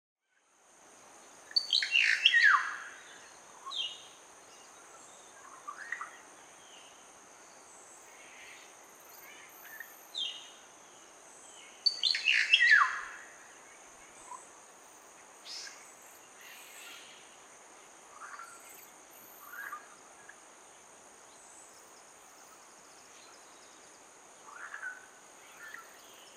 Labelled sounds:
Long-tailed Myna (Mino kreffti)
- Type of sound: call
- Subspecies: kreffti
- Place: Kunua, lower Aiope R, Autonomous Region of Bougainville, Papua New Guinea
- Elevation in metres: 35
- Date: 2019-10-13 07:00